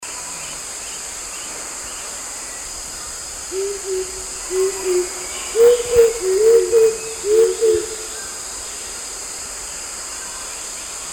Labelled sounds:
Green-billed Coucal (Centropus chlororhynchos)
- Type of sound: song
- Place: Kudawa area, Sri Lanka
- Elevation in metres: 150
- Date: 2007-03-08 06:30
- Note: Song duet of two birds